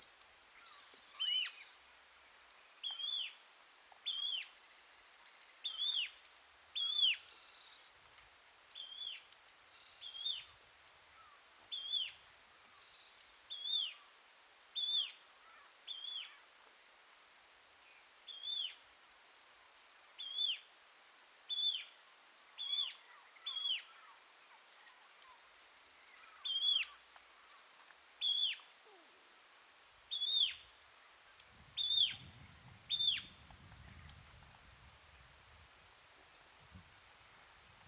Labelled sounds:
Stripe-backed Antbird (Myrmorchilus strigilatus)
- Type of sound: song
- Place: Puesto Guaraní, Mariscal José Félix Estigarribia, Boquerón, Paraguay
- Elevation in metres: 380
- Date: 2022-05-31 07:31